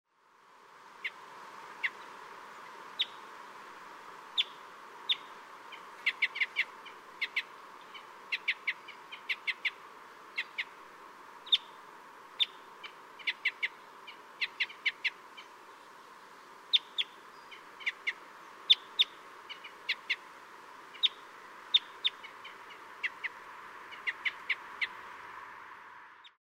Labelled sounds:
Red Crossbill (Loxia curvirostra)
- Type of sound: call
- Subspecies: guillemardi
- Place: Troodos, Limassol, Cyprus
- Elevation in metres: 1500
- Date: 2013-08-30 17:00
- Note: Group of at least 5 birds calling from top of a pine tree in dry pine forest. Age and sex of the birds recorded unknown. Equipment used: Telinga Pro7 Stereo Dat Mic, Sound devices 702